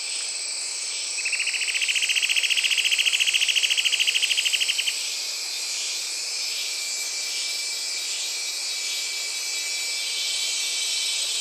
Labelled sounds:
Chestnut-belted Gnateater (Conopophaga aurita)
- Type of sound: song
- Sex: male
- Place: Reserva Natural Palmarí, Rio Javarí, AM, Brazil
- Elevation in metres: 80
- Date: 2018-09-05 09:30